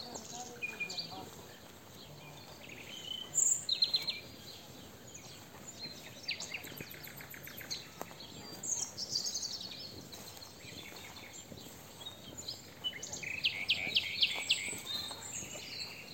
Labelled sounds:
Common Nightingale (Luscinia megarhynchos)
- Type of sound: song
- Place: Cuenca Alta del Manzanares (near Soto del Real), Madrid, Comunidad de Madrid, Spain
- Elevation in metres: 950
- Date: 2020-04-13 17:35
- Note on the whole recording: Primeros ruiseñores de este año en la zona